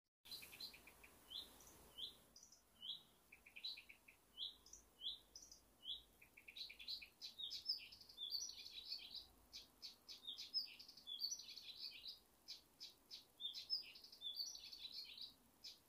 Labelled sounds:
Blyth's Reed Warbler (Acrocephalus dumetorum)
- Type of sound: song
- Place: Rökinge, Linköping Municipality, Östergötlands län, Sweden
- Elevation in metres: 50
- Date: 2020-06-20 01:50